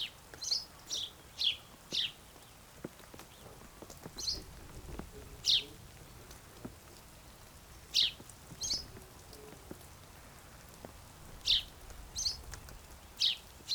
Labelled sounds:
House Sparrow (Passer domesticus)